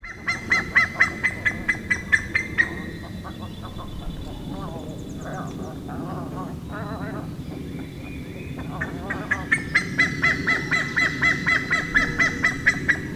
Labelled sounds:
Buff-necked Ibis (Theristicus caudatus)
- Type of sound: call, flight call, song
- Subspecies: hyperorius
- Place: Floresta Estadual Edmundo Navarro de Andrade (FEENA), Rio Claro, São Paulo, Brazil
- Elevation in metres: 650
- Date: 2019-08-08 08:47